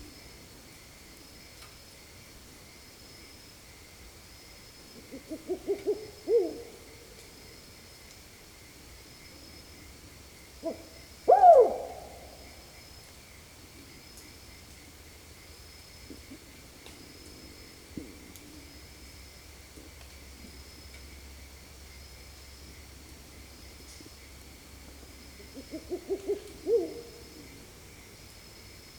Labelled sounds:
Black-banded Owl (Strix huhula)